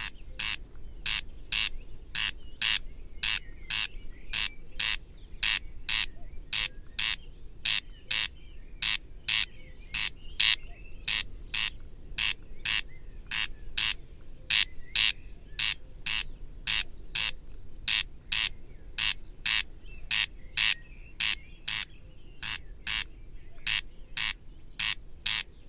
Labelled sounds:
Corn Crake (Crex crex)
- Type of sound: song